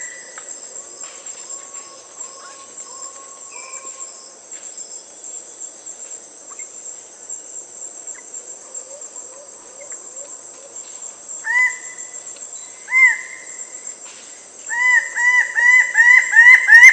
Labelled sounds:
Lesser Bird-of-paradise (Paradisaea minor)
- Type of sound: display